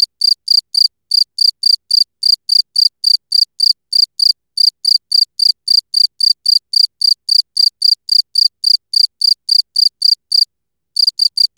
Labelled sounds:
Field Cricket (Gryllus campestris)
- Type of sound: calling song